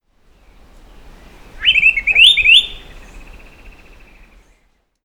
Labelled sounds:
Helmeted Manakin (Antilophia galeata)
- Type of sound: song
- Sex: male
- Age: adult
- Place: Fazenda Água Limpa, Brasilia, Distrito Federal, Brazil
- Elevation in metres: 1100
- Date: 2020-09-06 09:30